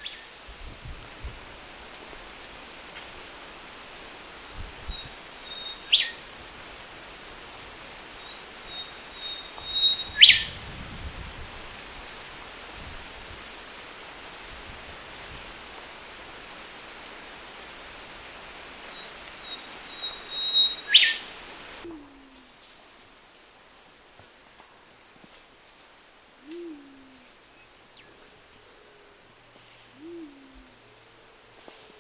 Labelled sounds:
Drab Whistler (Pachycephala griseonota)
- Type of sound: song